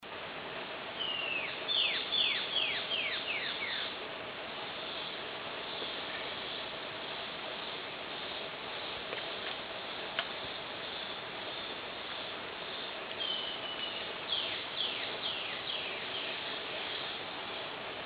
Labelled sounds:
White-breasted Antbird (Rhegmatorhina hoffmannsi)
- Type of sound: song
- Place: rio Madeira, Porto Velho, Rondônia, Brazil
- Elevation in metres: 120
- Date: 2011-02-26 18:00
- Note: Near of Abunã District, bank right of Madeira River! Together Brunão Rennó, André De Luca, Gláucia Del-Rio e Vinicius Tonetti!